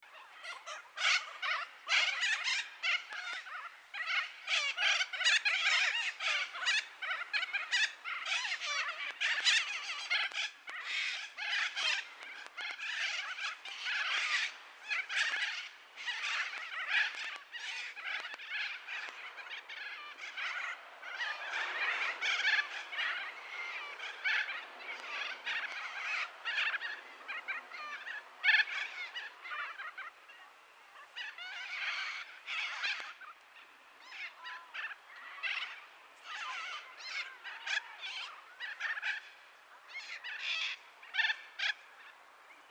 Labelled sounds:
Long-billed Corella (Cacatua tenuirostris)
- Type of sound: call
- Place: Wakool, NSW, Australia
- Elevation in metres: 80
- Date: 2009-11-01
- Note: Calls from several birds within a large flock